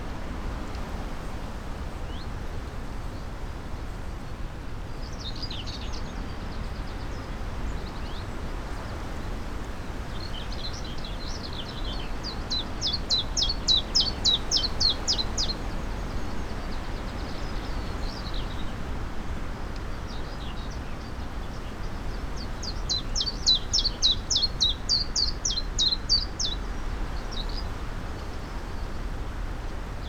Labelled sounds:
Common Chiffchaff (Phylloscopus collybita)